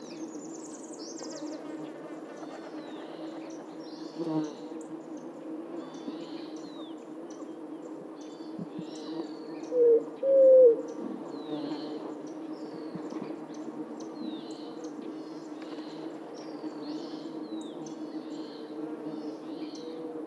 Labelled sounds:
White-tipped Dove (Leptotila verreauxi)
- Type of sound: song